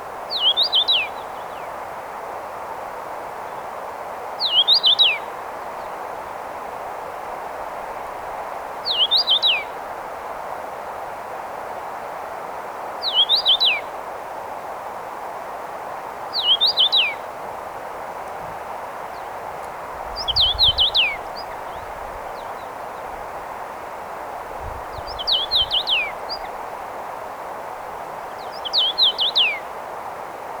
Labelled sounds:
Common Rosefinch (Carpodacus erythrinus)
- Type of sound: song